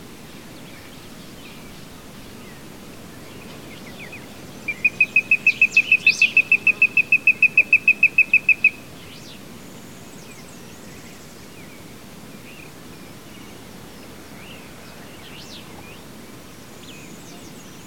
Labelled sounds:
Olive-crowned Crescentchest (Melanopareia maximiliani)
- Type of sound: song